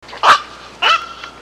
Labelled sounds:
Black-crowned Night Heron (Nycticorax nycticorax)
- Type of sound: call
- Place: Huacarpay lake and wetlands - Cusco, Peru
- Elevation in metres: 3080
- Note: Calls when fleeing